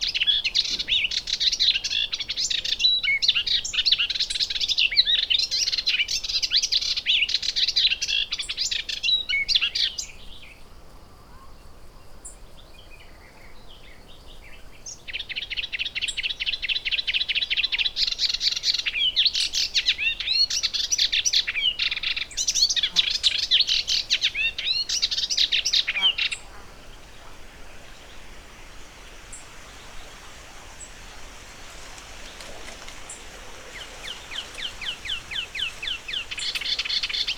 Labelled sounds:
Melodious Warbler (Hippolais polyglotta)
- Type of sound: song